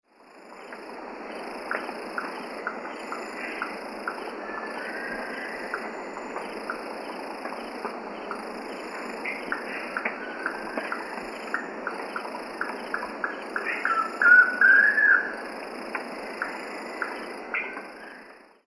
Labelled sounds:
Choco Poorwill (Nyctiphrynus rosenbergi)
- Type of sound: call
- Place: Esmeraldas: Awacachi Biological Corridor, Río Bogotá area, Ecuador
- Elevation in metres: 100